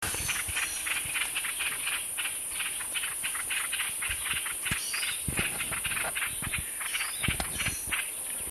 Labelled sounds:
Cabanis's Greenbul (Phyllastrephus cabanisi)
- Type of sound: call
- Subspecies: sucosus
- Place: Gwassi Hills, Kenya
- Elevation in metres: 2000
- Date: 2012-02-21 09:00
- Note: A more agitated version of the usual call - perhaps some mobbing calls